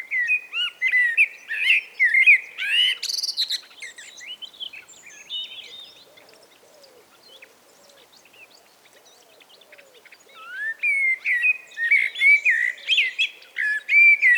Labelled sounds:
Common Blackbird (Turdus merula)
- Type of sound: song